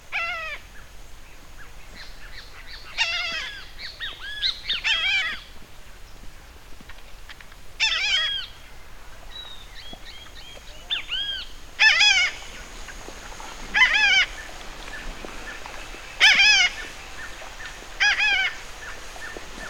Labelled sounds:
Large-billed Tern (Phaetusa simplex)
- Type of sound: call
- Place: Orinoco river islands, Amazonas, Venezuela
- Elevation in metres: 100
- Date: 1997-03-28 08:00
- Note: ID certainty 100%. (Archiv. tape 58 side B track 31 seq. B)